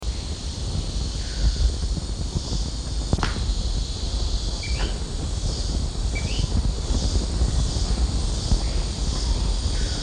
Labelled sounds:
Snow-capped Manakin (Lepidothrix nattereri)
- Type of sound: song
- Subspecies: nattereri
- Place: Mato Grosso; Rio Teles Pires, near Rio Cristalino, Brazil
- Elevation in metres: 240
- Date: 1996-11-12 10:30